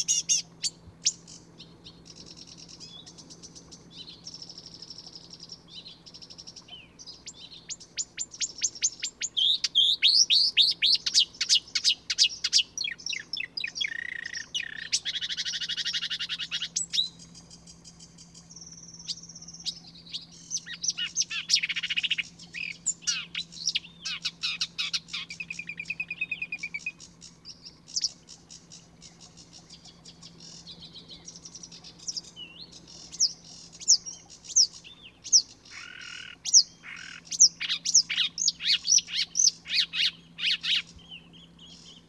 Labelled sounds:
Marsh Warbler (Acrocephalus palustris)
- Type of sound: song